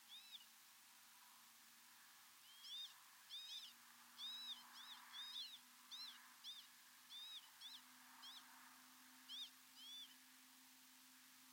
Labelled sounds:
Northern Lapwing (Vanellus vanellus)
- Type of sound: alarm call